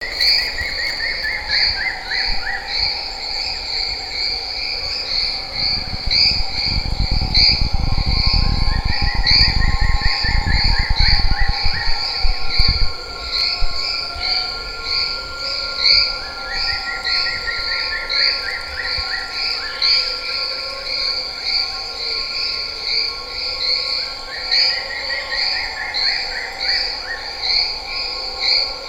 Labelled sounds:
Amazonian Barred Woodcreeper (Dendrocolaptes certhia)
- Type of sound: song
- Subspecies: retentus
- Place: Pacajá, Pará, Brazil
- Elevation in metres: 180
- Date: 2018-01-17 06:00